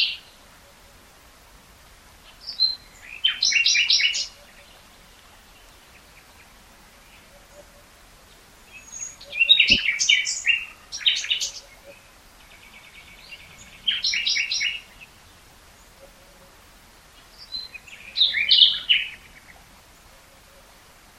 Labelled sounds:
Common Nightingale (Luscinia megarhynchos)
- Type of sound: song